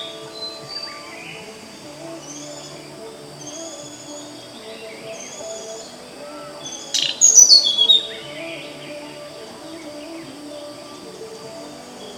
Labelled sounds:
Pale-chinned Blue Flycatcher (Cyornis poliogenys)
- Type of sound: song